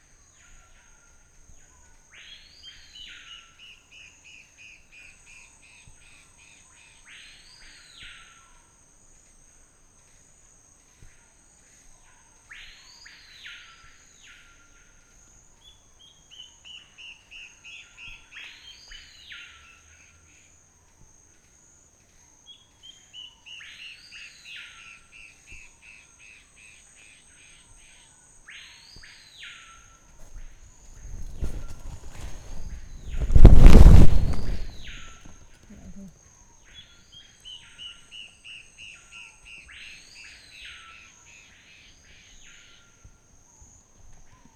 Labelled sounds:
Yellow-browed Antbird (Hypocnemis hypoxantha)
- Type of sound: song